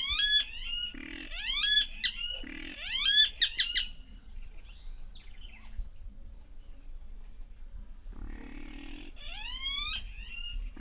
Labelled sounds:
Blackish Rail (Pardirallus nigricans)